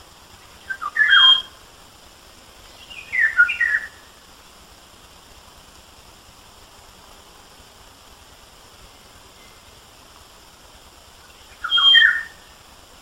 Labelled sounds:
Eurasian Golden Oriole (Oriolus oriolus)
- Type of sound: song